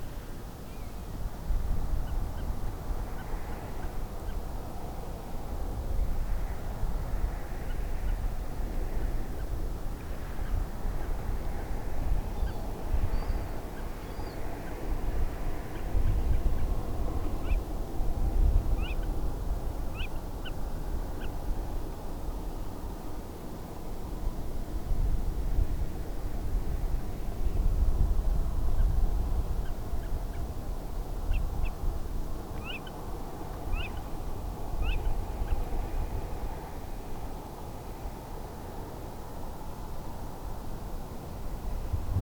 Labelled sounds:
Black-necked Grebe (Podiceps nigricollis)
- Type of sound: call
- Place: Great Falls, Cascade County, Montana, United States
- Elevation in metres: 1000
- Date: 2016-09-23 17:06